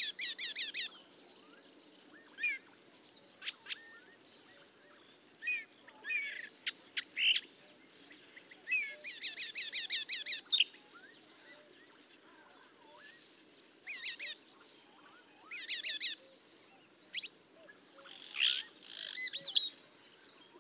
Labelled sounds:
Paddyfield Warbler (Acrocephalus agricola)